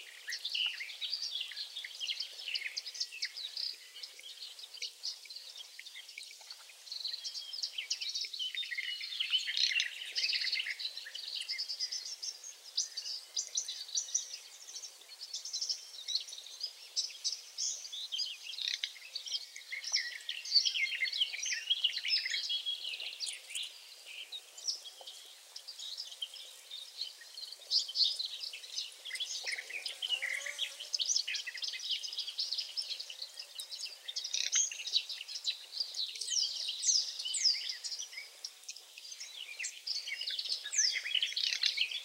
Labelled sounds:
Garganey (Spatula querquedula)
- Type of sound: call